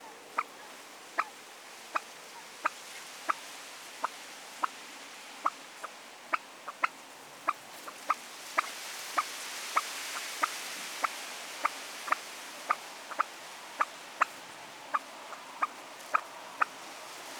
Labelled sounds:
Common Moorhen (Gallinula chloropus)
- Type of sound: alarm call
- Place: Sorbulaq Canal, Kazakhstan
- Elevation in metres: 620
- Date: 2022-06-17 07:14